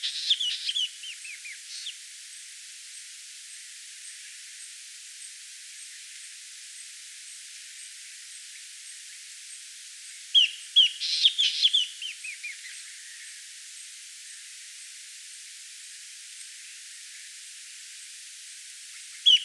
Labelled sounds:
Klages's Antbird (Drymophila klagesi)
- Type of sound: song